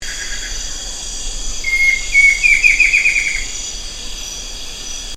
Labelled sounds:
Hook-billed Kingfisher (Melidora macrorrhina)
- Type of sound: song
- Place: Ulumani Treetops Lodge, above WagaWaga Village, Milne Bay Province, Papua New Guinea
- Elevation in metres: 75